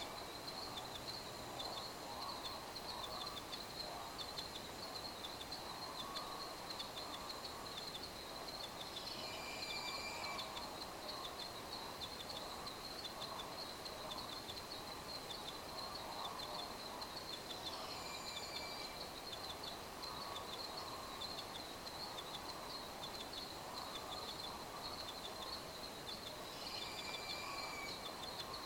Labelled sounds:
Lesser Sooty Owl (Tyto multipunctata)
- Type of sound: call